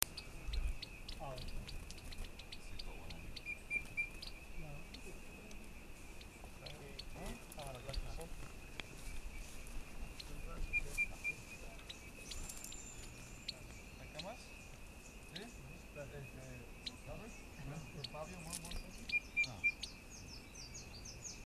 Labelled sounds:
White-throated Tyrannulet (Mecocerculus leucophrys)
- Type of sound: call
- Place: RNA El Dorado, Sierra de Santa Marta, Magdalena, Colombia
- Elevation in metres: 2200